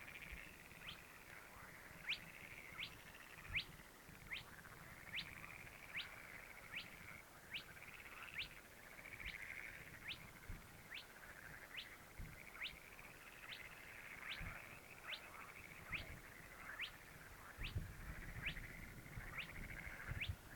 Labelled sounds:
Spotted Crake (Porzana porzana)
- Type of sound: song